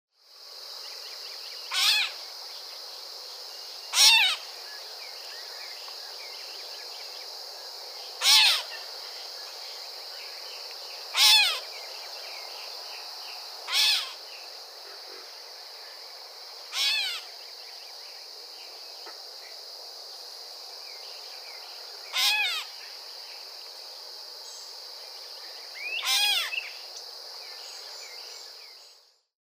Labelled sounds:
Grey Catbird (Dumetella carolinensis)
- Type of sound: call
- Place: Orlando Wetlands, Christmas, Orange County, Florida, United States
- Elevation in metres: 0
- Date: 2011-04-23 08:01